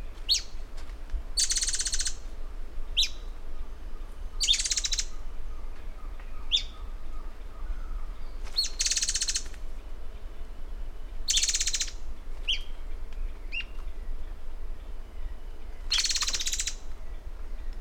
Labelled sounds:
Ferruginous Antbird (Drymophila ferruginea)
- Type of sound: call